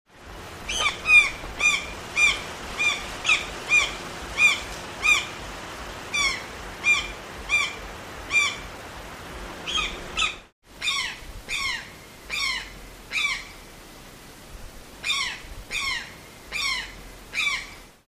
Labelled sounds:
Brown Jay (Psilorhinus morio)
- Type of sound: call
- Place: Lamanai Outpost Lodge, Belize
- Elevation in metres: 20
- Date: 2011-03-26